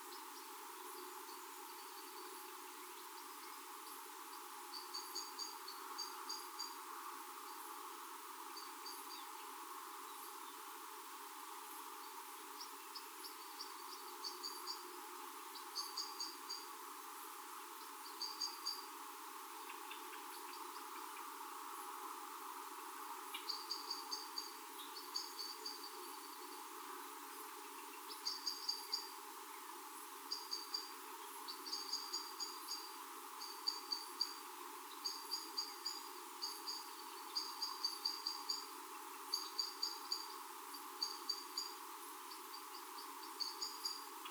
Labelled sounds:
Common Blackbird (Turdus merula)